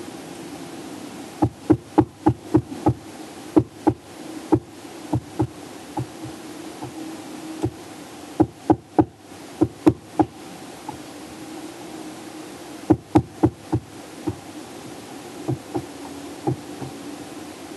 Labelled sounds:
Black Woodpecker (Dryocopus martius)
- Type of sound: drumming